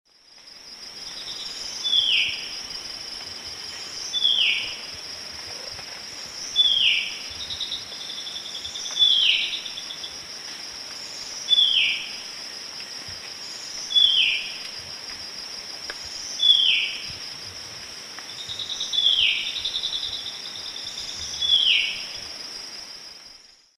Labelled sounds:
White-breasted Wood Wren (Henicorhina leucosticta)
- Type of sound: song
- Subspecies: hauxwelli
- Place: Napo: 3 km NW Guagua Sumaco, Ecuador
- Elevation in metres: 1260
- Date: 1997-04-15